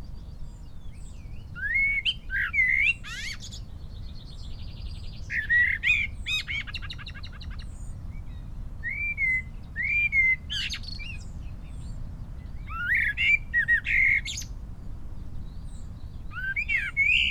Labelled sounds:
Common Blackbird (Turdus merula)
- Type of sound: song